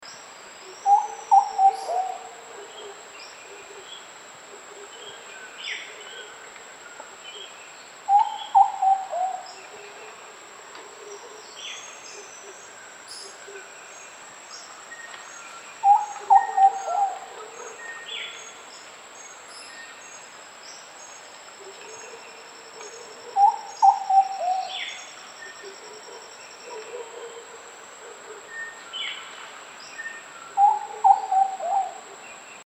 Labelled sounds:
Short-billed Pigeon (Patagioenas nigrirostris)
- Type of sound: song
- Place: Pipeline Road, Soberania NP, Panama
- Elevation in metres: 50
- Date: 2016-12-22